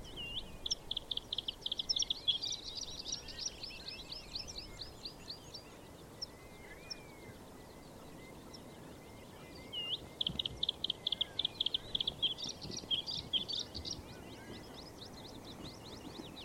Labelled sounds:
Bluethroat (Luscinia svecica)
- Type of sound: song